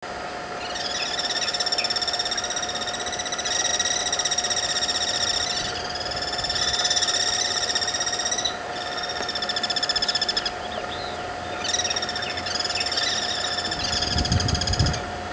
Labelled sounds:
Guira Cuckoo (Guira guira)
- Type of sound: call
- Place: Estância Santa Maria - Jaguarão, Rio Grande do Sul, Brazil
- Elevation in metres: 25
- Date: 2006-04-22 08:33